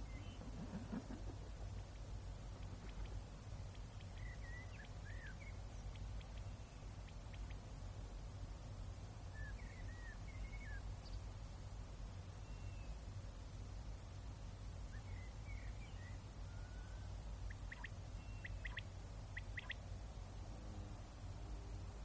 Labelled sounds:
Common Quail (Coturnix coturnix)
- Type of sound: song